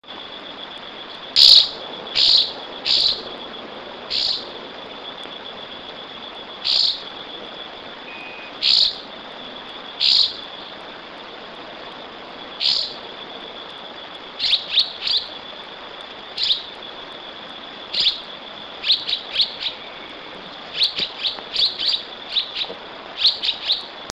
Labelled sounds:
Southern Rough-winged Swallow (Stelgidopteryx ruficollis)
- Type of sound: call, song
- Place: Itu, São Paulo, Brazil
- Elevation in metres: 590
- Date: 2009-09-25 09:15
- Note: in response of playback; irrited calls and song